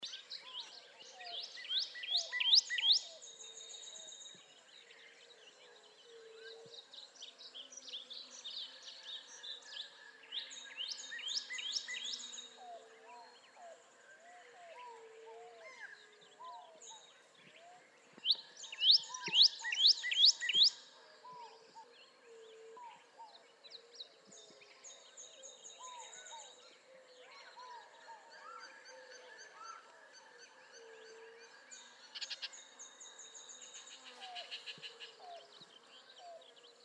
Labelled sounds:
Yellow-billed Cuckoo (Coccyzus americanus)
- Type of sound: song
- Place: Arroyo Mentidero y Rio Cuchujaqui, Sonora, Mexico
- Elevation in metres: 200
- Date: 2018-07-24 06:11
- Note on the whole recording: C. c. occidentalis of some authors; population listed as Threatened in U.S